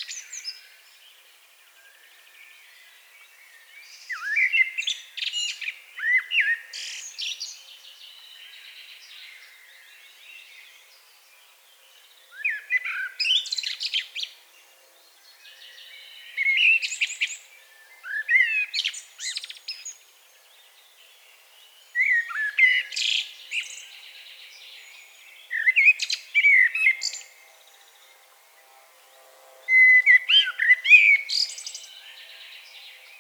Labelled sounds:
Common Blackbird (Turdus merula)
- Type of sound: song